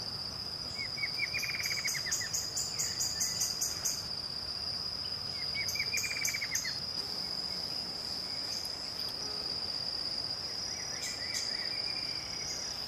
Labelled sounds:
Rufous-margined Antwren (Herpsilochmus rufimarginatus)
- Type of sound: song
- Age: adult
- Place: PN Iguacu, Parana state, Brazil
- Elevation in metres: 220
- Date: 2023-11-21 7:39
- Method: in the hand